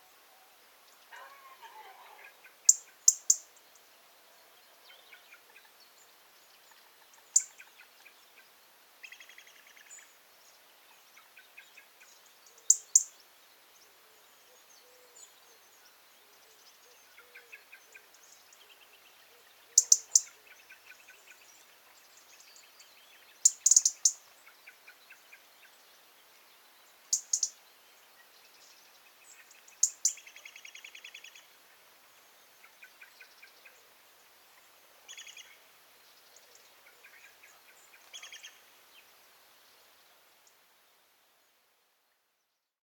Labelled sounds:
European Robin (Erithacus rubecula)
- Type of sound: call